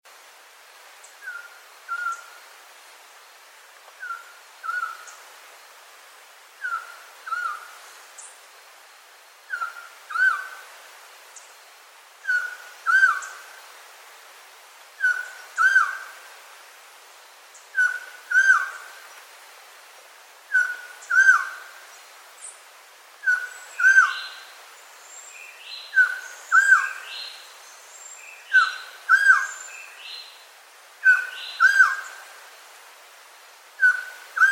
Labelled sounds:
Crested Quetzal (Pharomachrus antisianus)
- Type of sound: song
- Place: San Isidro lodge, Napo, Ecuador
- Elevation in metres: 2200
- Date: 2012-12-26 16:30